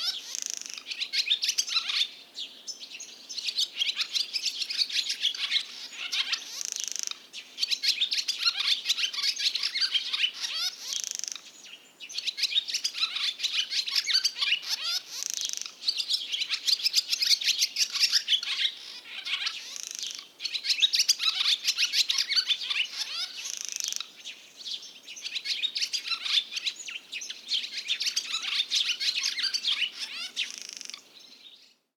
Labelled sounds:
Barn Swallow (Hirundo rustica)
- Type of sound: song